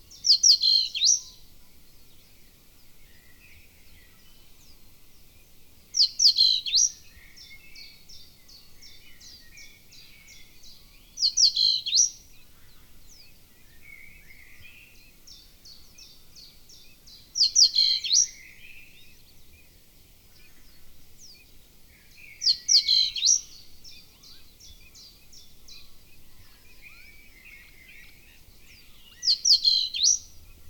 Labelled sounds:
Common Reed Bunting (Emberiza schoeniclus)
- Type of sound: song
- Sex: male
- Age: adult
- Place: Fjerritslev, Jammerbugt Municipality, North Denmark Region, Denmark
- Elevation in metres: 0
- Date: 2021-04-11 07:26